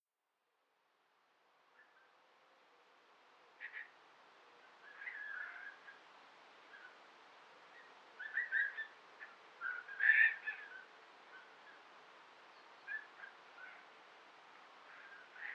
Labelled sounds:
Eurasian Curlew (Numenius arquata)
- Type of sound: flight call
- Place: Arnhem, Arnhem, Gelderland, Netherlands
- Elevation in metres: 10
- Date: 2017-08-26 06:36